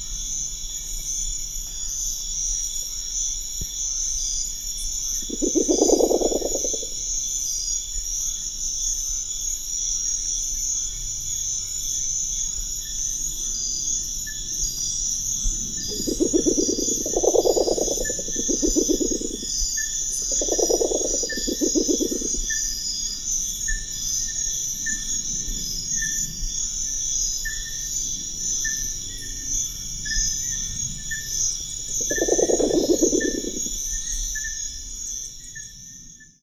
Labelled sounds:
Tawny-browed Owl (Pulsatrix koeniswaldiana)
- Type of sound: song